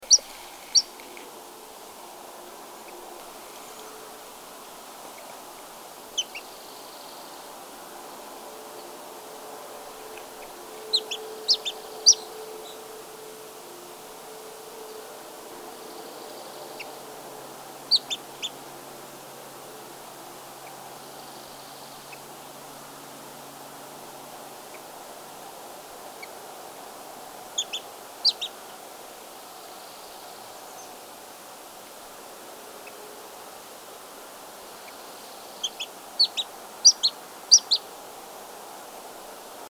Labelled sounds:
Pygmy Nuthatch (Sitta pygmaea)
- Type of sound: call
- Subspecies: melanotis
- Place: Genesee Mountain Park, Jefferson County, Colorado, United States
- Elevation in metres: 2500
- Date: 2015-04-27 07:03
- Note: Same bird as XC363164, XC363165